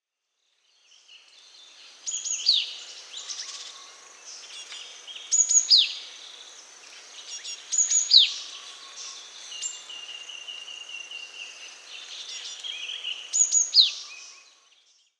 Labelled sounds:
Japanese Tit (Parus minor)
- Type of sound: call
- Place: Doi Pha Hom Pok National Park, Fang, Chiang Mai, Thailand
- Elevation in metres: 1700
- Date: 2016-03-04 09:30